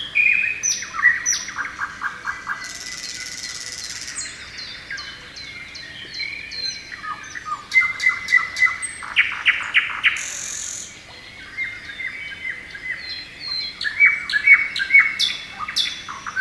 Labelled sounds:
Thrush Nightingale (Luscinia luscinia)
- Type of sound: song